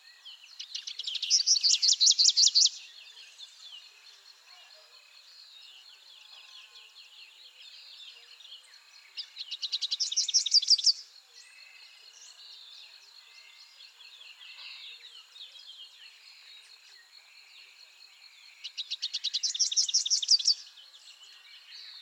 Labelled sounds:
Rufous-capped Warbler (Basileuterus rufifrons)
- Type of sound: song